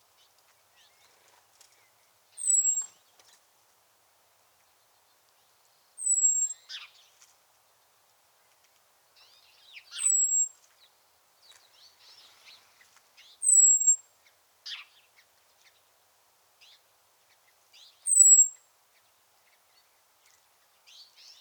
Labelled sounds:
Common Blackbird (Turdus merula)